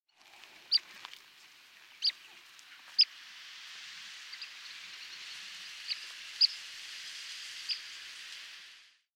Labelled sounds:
Little Bee-eater (Merops pusillus)
- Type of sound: call
- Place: Bilen Lodge area, Ethiopia
- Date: 2015-12-06 15:00